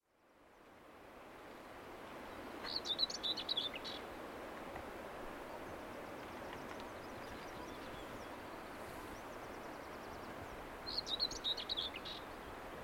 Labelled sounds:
Common Whitethroat (Curruca communis)
- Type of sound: song
- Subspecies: rubicola
- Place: Almaty, Karasay District, Almaty Province, Kazakhstan
- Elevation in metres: 2500
- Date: 2017-06-25 08:30
- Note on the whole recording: Singing from juniper scrub on viewpoint above the Big Lake